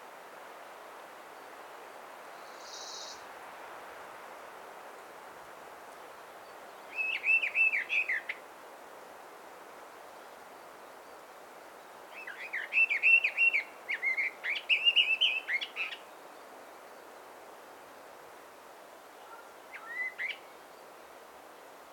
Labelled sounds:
Western Orphean Warbler (Curruca hortensis)
- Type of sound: song